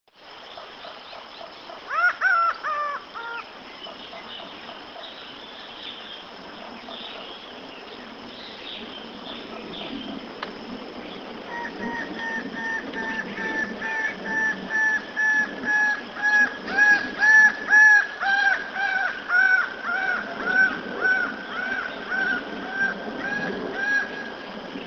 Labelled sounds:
Laughing Falcon (Herpetotheres cachinnans)
- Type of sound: call, flight call
- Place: Guarani de Goiás, Guarani de Goiás, Goiás, Brazil
- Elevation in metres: 605
- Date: 2014-08-20 17:20
- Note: Couple . Road near Terra Ronca cave entrance and Lapa stream